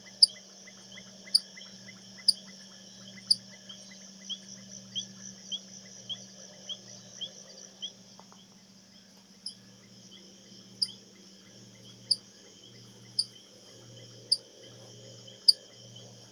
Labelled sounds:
Scissor-tailed Nightjar (Hydropsalis torquata)
- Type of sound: song